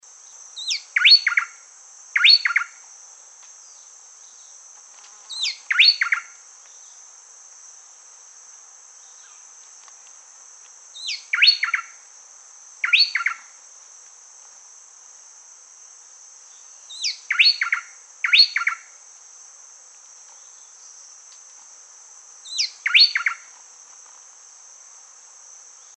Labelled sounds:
Long-billed Wren (Cantorchilus longirostris)
- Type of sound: song
- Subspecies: longirostris
- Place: Reserva Ecológica de Guapiaçu, RJ, Brazil
- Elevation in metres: 30
- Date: 2005-04-07 15:40